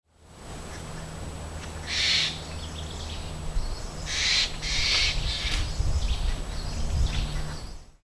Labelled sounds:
Steller's Jay (Cyanocitta stelleri)
- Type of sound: call
- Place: Cabot House, Reserva Biológica Monte Uyuca, Honduras
- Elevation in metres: 1600
- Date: 2014-07-02 09:00